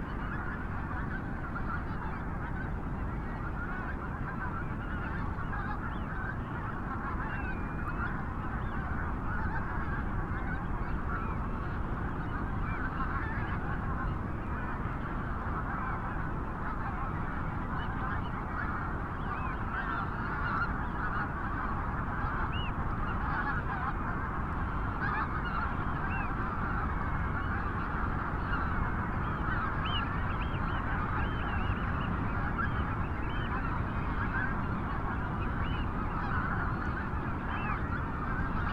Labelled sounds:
Pink-footed Goose (Anser brachyrhynchus)